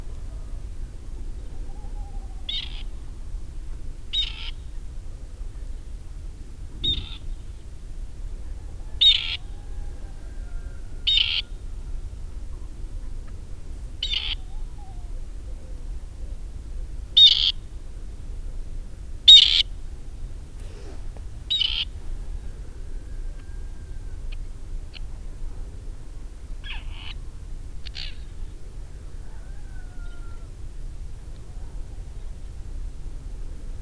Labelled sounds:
Grey Partridge (Perdix perdix)
- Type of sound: call, flight call
- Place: Ryedale District (near Helperthorpe), North Yorkshire, England, United Kingdom
- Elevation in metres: 80
- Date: 2012-01-08 07:21
- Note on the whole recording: Grey partridge calls ... not filtered ... parabolic